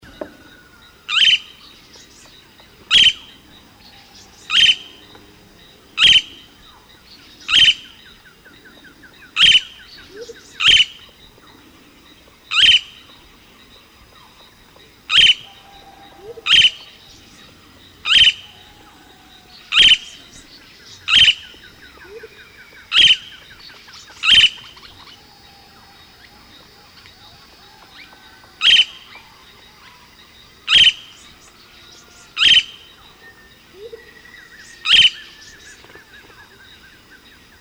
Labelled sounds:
Boat-billed Flycatcher (Megarynchus pitangua)
- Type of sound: dawn song
- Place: Reserva Extrativista Alto Juruá. Foz do Breu, Brazil
- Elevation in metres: 240
- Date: 1999-09-12 05:30